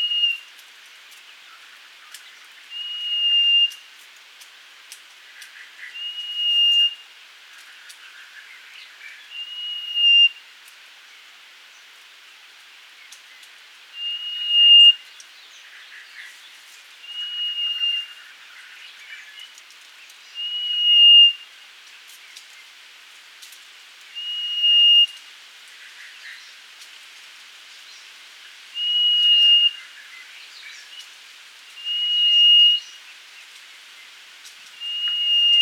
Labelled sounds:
Winifred's Warbler (Scepomycter winifredae)
- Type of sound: call